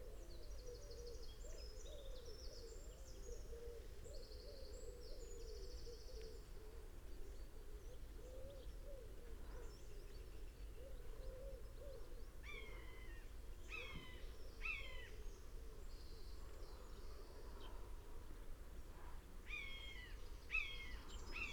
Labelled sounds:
Common Buzzard (Buteo buteo)